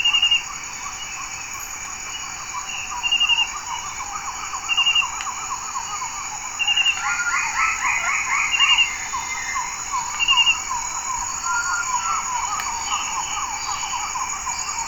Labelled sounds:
Large-headed Flatbill (Ramphotrigon megacephalum)
- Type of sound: song